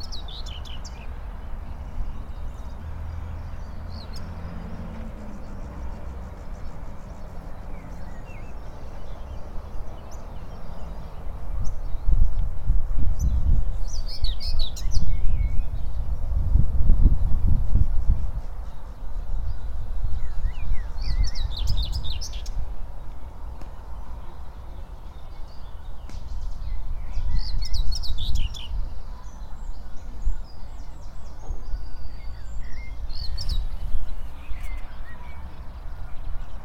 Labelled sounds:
Common Whitethroat (Curruca communis)